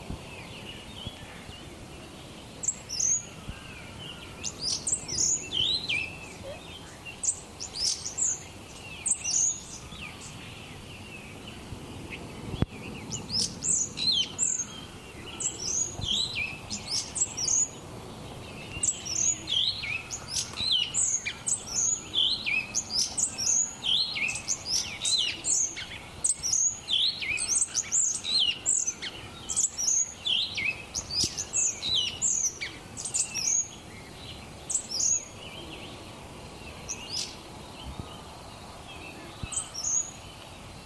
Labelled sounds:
Fiscal Flycatcher (Melaenornis silens)
- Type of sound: song